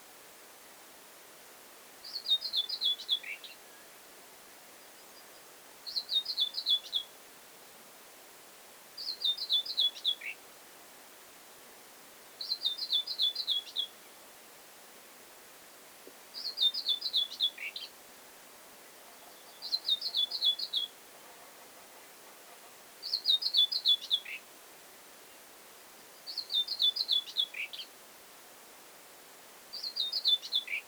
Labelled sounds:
Common Whitethroat (Curruca communis)
- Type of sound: song